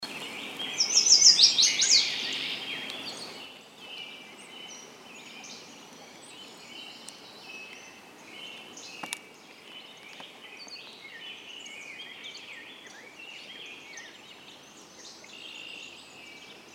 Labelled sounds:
Chestnut-sided Warbler (Setophaga pensylvanica)
- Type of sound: song
- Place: Caroline (near Brooktondale), Tompkins County, New York, United States
- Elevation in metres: 460
- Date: 2019-06-07 09:00